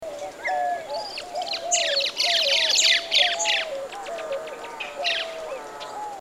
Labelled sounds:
Social Flycatcher (Myiozetetes similis)
- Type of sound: song
- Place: nr Puerto Arista, Chiapas, Mexico
- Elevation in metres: 10
- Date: 2015-03-23 07:40